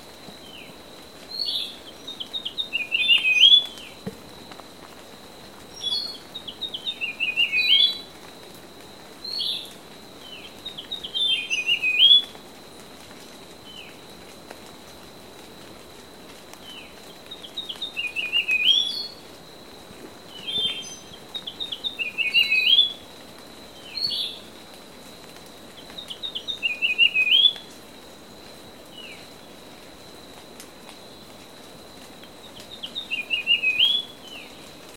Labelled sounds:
Russet-crowned Warbler (Myiothlypis coronata)
- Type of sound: song